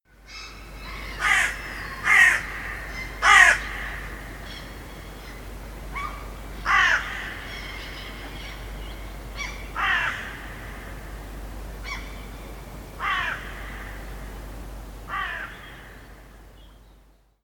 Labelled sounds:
Hooded Crow (Corvus cornix)
- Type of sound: flight call
- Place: Enonkoski kirkonkylä, Southern Savonia, Finland
- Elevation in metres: 80
- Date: 2017-06-13 23:30